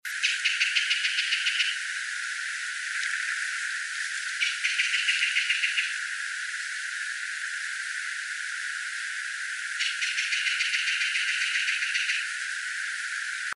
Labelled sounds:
Ringed Kingfisher (Megaceryle torquata)
- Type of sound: alarm call
- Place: Reserva Ecológica Costanera Norte RECN, Argentina
- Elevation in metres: 10
- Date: 2016-06-17 15:00